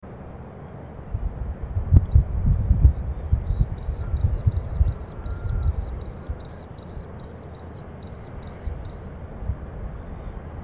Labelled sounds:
Bluethroat (Luscinia svecica)
- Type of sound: song
- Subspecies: cyanecula
- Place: Île de Ré, France
- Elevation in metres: 0
- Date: 2013-04-14 09:00